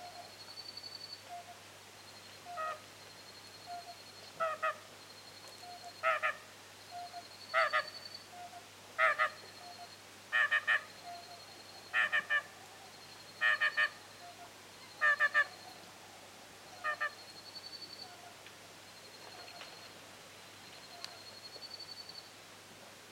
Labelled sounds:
Bronze-winged Courser (Rhinoptilus chalcopterus)
- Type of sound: call